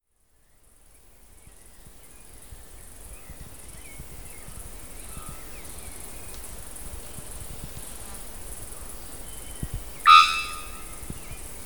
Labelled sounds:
Three-wattled Bellbird (Procnias tricarunculatus)
- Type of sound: song
- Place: Puntarenas, Costa Rica
- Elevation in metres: 1500
- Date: 2012-06-30 12:00